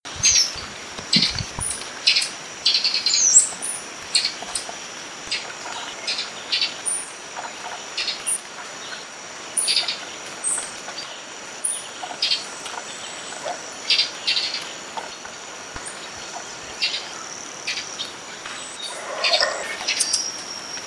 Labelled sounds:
Fulvous-crested Tanager (Tachyphonus surinamus)
- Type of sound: song
- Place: Presidente Figueiredo, Amazonas, Brazil
- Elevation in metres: 70
- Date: 2019-08-01 8:11